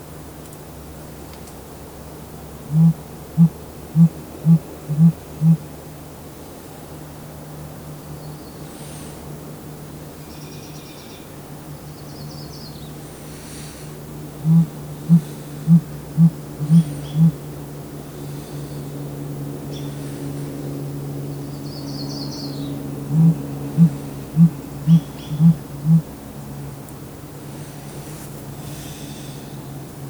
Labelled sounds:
Sooty Grouse (Dendragapus fuliginosus)
- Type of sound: song
- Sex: male
- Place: Whistler, Squamish-Lillooet, British Columbia, Canada
- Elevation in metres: 700
- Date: 2019-06-21 06:00
- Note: Recorded using Huawei P1 and RecForge. Amplified to peak volume of -3dB in Audacity. Same individual as in XC493457 and XC493461